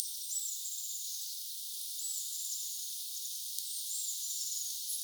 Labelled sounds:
Ashy-headed Tyrannulet (Phyllomyias cinereiceps)
- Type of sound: song
- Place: Las Tangaras, Choco, Colombia
- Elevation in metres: 1700
- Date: 2018-09-16 06:00